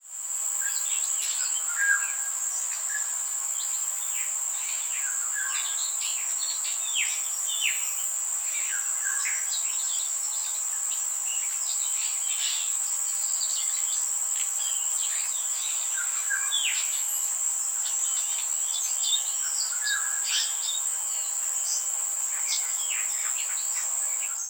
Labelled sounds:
Asian Brown Flycatcher (Muscicapa dauurica)
- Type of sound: subsong
- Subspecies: dauurica
- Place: Central Catchment Nature Reserve, Singapore
- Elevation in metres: 50
- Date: 2024-03-17 12:30